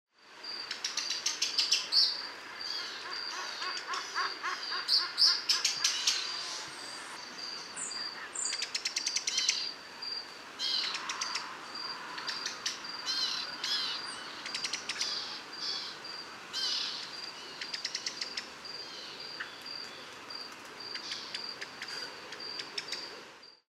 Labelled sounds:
Abyssinian Thrush (Turdus abyssinicus)
- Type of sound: call
- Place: Negash lodge, Ethiopia
- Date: 2015-12-21 6:30